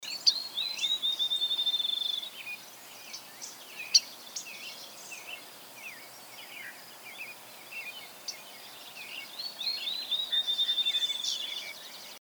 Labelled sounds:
Blue Grosbeak (Passerina caerulea)
- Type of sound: call, flight call
- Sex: male
- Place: Midewin Tallgrass Prairie, Will County, Illinois, United States
- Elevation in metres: 190
- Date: 2016-06-18 06:38
- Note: Same individual as XC322479 and XC322478